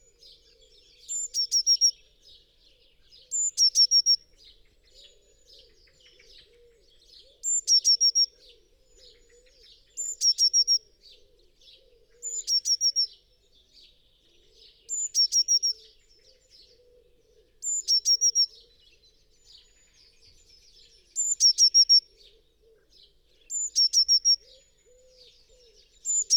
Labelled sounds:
Eurasian Blue Tit (Cyanistes caeruleus)
- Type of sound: call